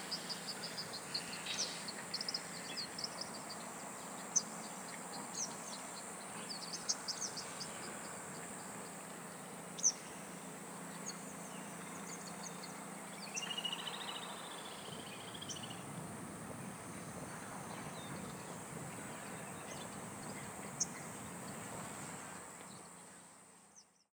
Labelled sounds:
Arctic Warbler (Phylloscopus borealis)
- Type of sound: call